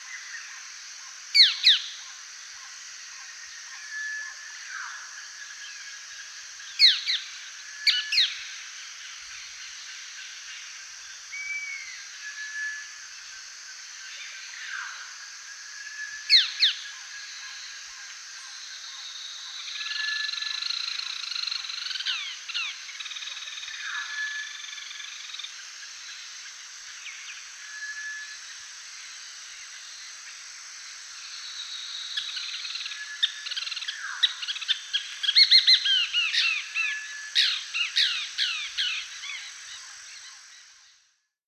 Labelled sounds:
Dusky-chested Flycatcher (Myiozetetes luteiventris)
- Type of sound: call
- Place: Manu Amazonia Lodge, Cuzco, Peru
- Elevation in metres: 200
- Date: 2009-07-22 07:30
- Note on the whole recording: ID certainty 100%. (Archiv. tape 543 side A track 20 seq. A)